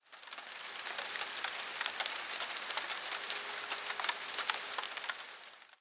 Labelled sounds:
Spotted Flycatcher (Muscicapa striata)
- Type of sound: nocturnal flight call
- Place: Tarnos, Landes, Nouvelle-Aquitaine, France
- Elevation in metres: 40
- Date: 2020-08-12 02:56
- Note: Migrating bird under the rain Filters used : high pass filter : 1500 kHz - 12 dB, amplify : 15dB, fade in, fade out